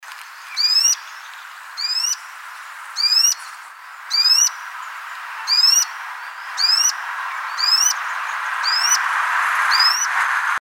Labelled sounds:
Rufous-winged Cisticola (Cisticola galactotes)
- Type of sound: call
- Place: Dona Alice - Costa do Sol, Maputo, Mozambique
- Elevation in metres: 0
- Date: 2018-11-10 07:30